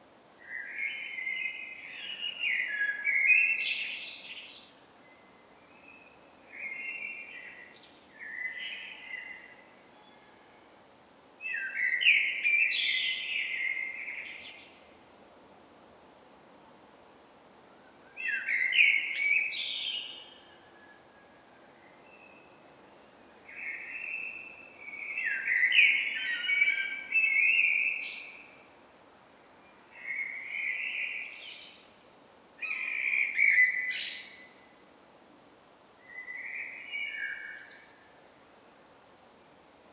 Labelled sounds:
Common Blackbird (Turdus merula)